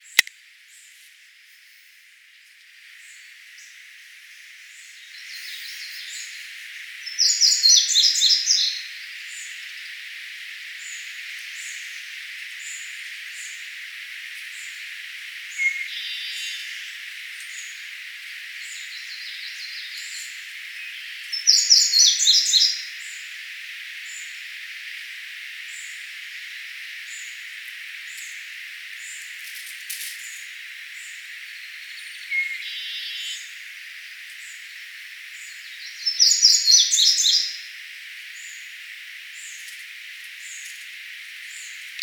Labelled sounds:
Indigo Bunting (Passerina cyanea)
- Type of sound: song
- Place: New Jersey (near Mountainside), Union County, New Jersey, United States
- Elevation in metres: 100
- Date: 2017-07-04 08:00